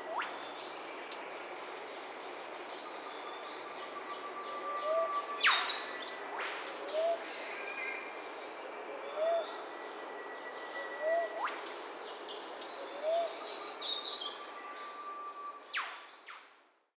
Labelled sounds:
Brown Cuckoo-Dove (Macropygia phasianella)
- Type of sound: call